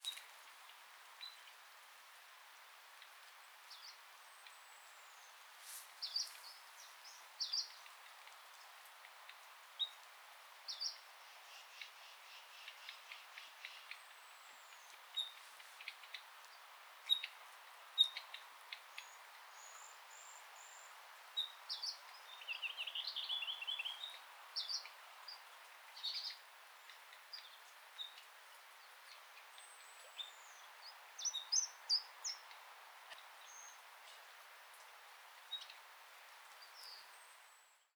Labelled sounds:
Bluethroat (Luscinia svecica)
- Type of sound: call
- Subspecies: pallidogularis
- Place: Gunt, Шуғнон, Вилояти Мухтори Кӯҳистони Бадахшон, Tajikistan
- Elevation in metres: 2900
- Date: 2022-06-17 11:00